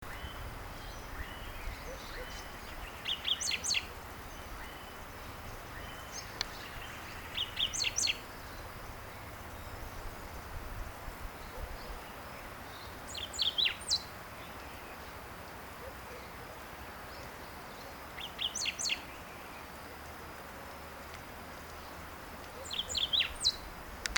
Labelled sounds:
Rusty Sparrow (Aimophila rufescens)
- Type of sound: song
- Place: El Tizatillo, near Tegucigalpa, Honduras
- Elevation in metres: 1300
- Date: 2016-06-19 08:30